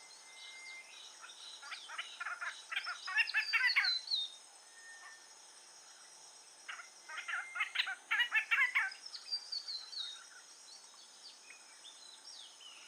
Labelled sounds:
Swamp Palm Bulbul (Thescelocichla leucopleura)
- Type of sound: song